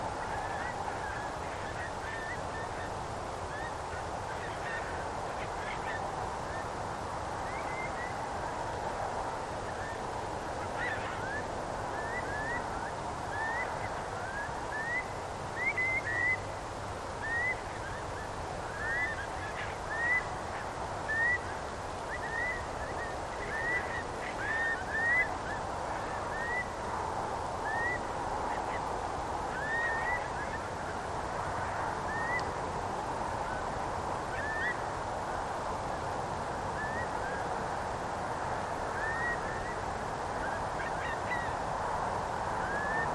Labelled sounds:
Eurasian Curlew (Numenius arquata)
- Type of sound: call, flight call, nocturnal flight call
- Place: Arrondissement de Vannes (near Sérent), Morbihan, Brittany, France
- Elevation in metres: 60
- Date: 2024-03-29 21:00